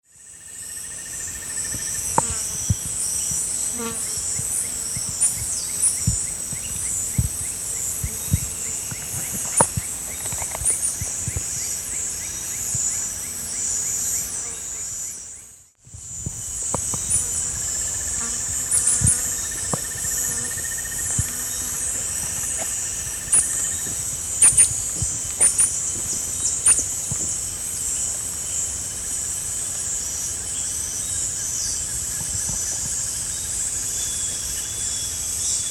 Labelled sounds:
Scarlet-breasted Dacnis (Dacnis berlepschi)
- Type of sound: call
- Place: Esmeraldas: Humedal de Yalare, Ecuador
- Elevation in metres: 20
- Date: 2002-02-16 09:55